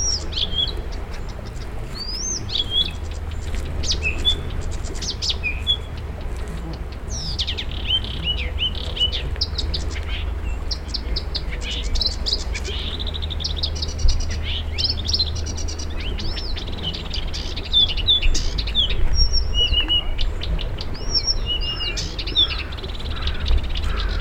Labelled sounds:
Blyth's Reed Warbler (Acrocephalus dumetorum)
- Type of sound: song